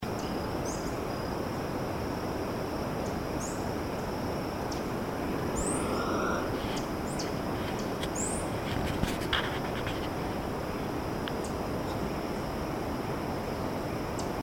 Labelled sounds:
Paradise Tanager (Tangara chilensis)
- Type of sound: song
- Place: San Pedro (i.e. Cock of the Rock Lodge), Manu Road (1500-1700), Peru
- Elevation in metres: 1200
- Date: 2011-11-11 08:00